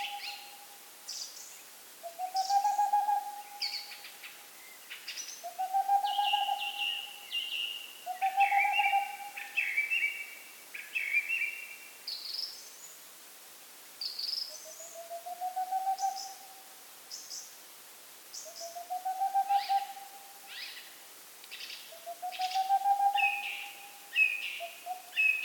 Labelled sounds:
Boreal Owl (Aegolius funereus)
- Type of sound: song